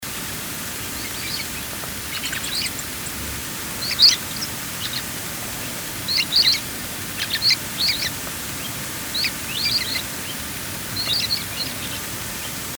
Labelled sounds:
Monte Yellow Finch (Sicalis mendozae)
- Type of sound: call
- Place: Salta: Los Colorados (5), PN Cardones, Argentina
- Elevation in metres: 2800
- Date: 2019-11-17 06:15
- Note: In monte. Id. uncertain, but these calls came from where typical calls had just been given. Slightly filtered below 1400 Hz